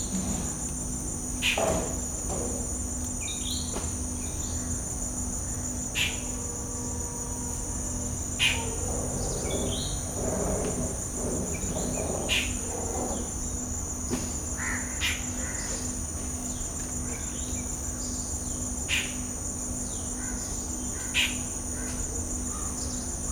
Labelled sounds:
Jungle Babbler (Argya striata)
- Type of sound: alarm call